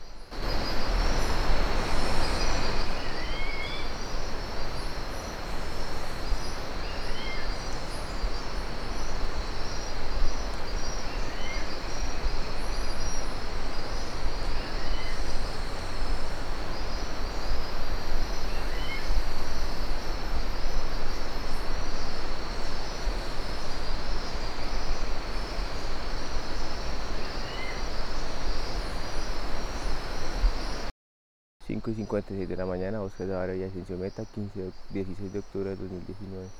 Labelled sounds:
Spectacled Thrush (Turdus nudigenis)
- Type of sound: call
- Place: Bosques de Bavaria, Villavicencio, Meta, Colombia
- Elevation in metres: 650
- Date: 2019-10-16 08:30
- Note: I can not see the birds. It was recorded in a foothill forest